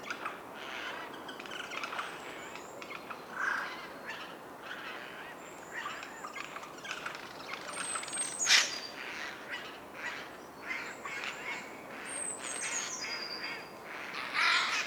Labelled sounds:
Eurasian Jay (Garrulus glandarius)